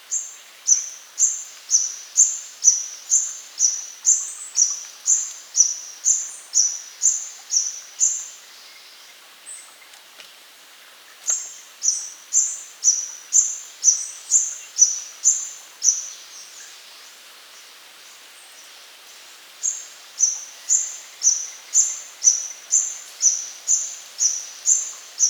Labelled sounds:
Lovely Sunbird (Aethopyga shelleyi)
- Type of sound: song